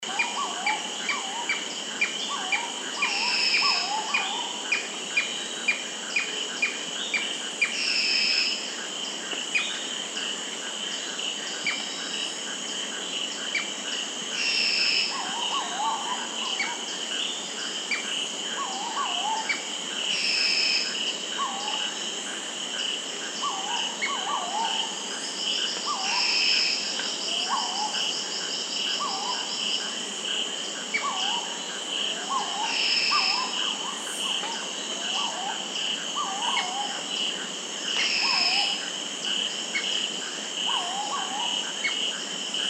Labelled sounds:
Yellow-billed Jacamar (Galbula albirostris)
- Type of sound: call
- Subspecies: chalcocephala
- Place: Tierra Blanca, Loreto, Peru
- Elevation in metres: 150
- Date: 2008-05-14 09:29
- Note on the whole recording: A group of at least four birds